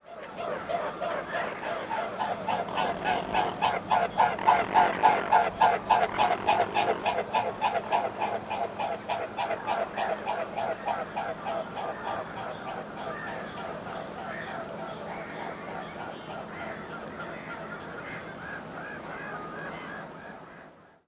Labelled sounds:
Mute Swan (Cygnus olor)
- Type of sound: flight call, wingbeats
- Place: Kallvik, Helsinki, Uusimaa, Finland
- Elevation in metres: 0
- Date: 2022-03-23 07:00